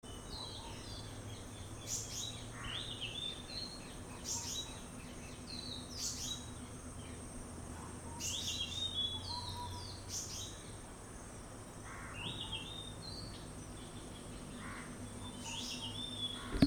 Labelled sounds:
Black-naped Monarch (Hypothymis azurea)
- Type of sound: call
- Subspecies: styani
- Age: adult
- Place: Singinawa Jungle Lodge, Baihar, Balaghat, Madhya Pradesh, India
- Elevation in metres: 550
- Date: 2019-06-24 12:30
- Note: Most likely a female, seen actively moving around in a bamboo thicket